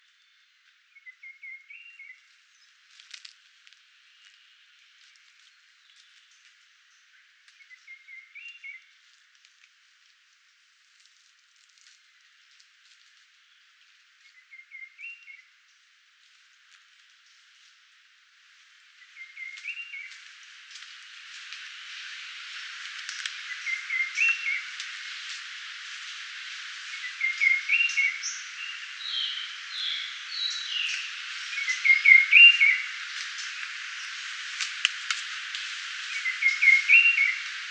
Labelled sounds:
Dapple-throat (Arcanator orostruthus)
- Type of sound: song
- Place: Vikongwa camp and general area, Ndundulu, Udzungwa Mts, Tanzania
- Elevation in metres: 1385
- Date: 2018-11-02 07:07
- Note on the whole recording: Volume increase and high pass filter as well as an aggressive low pass filter applied using Audacity